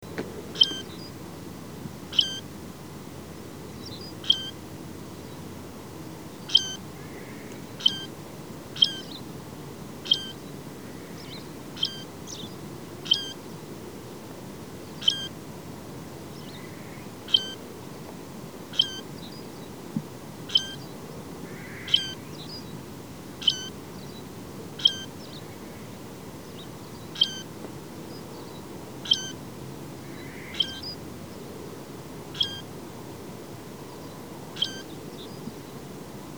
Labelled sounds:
Great Grey Shrike (Lanius excubitor)
- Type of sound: song
- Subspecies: koenigi
- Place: Isla de Lanzarote (near Teguise), Las Palmas, Canary Islands, Spain
- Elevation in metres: 80
- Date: 2003-03-18 11:00